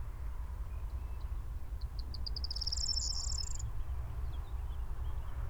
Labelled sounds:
Corn Bunting (Emberiza calandra)
- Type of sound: song
- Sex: male
- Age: adult
- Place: Ins, Canton Bern, Switzerland
- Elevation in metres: 430
- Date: 2023-04-30